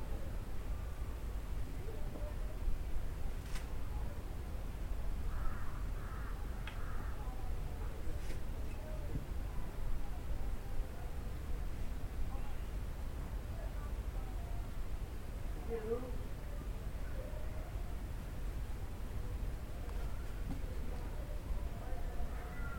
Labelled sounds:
Large-billed Crow (Corvus macrorhynchos)
- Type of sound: call